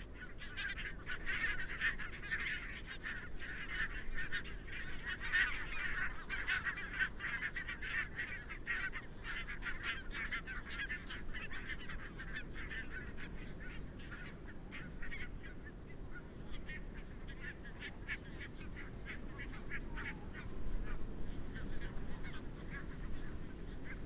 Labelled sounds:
Barnacle Goose (Branta leucopsis)